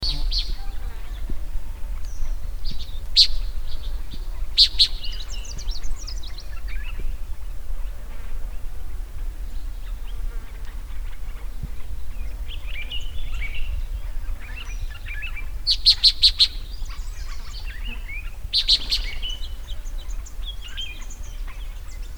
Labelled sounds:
Red-backed Mousebird (Colius castanotus)
- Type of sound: call
- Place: Mangueiras (ANGOLA BIRDING ROUTE), Angola
- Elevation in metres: 480
- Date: 2021-09-05 10:15
- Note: Loud, harsh calls. Perhaps contact calls